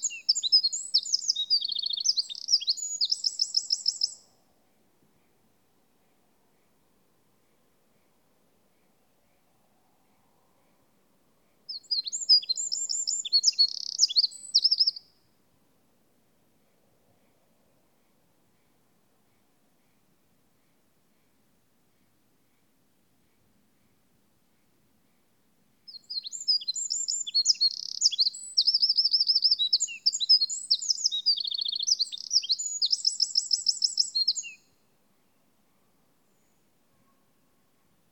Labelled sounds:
Eurasian Wren (Troglodytes troglodytes)
- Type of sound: song